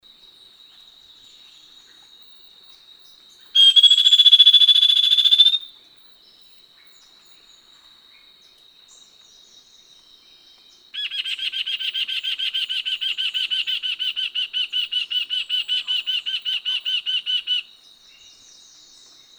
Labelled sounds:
Wing-banded Wren (Microcerculus bambla)
- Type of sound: song??
- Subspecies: albigularis
- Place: Wildsumaco, 5km NW Guagua Sumaco, Napo, Ecuador
- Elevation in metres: 1450
- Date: 2011-01-31 7:50
- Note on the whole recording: An odd sounding vocalization, I'm not sure if the strangely harsh tonal quality comes from extreme agitation of the bird or perhaps its syringes are damaged? Natural vocalization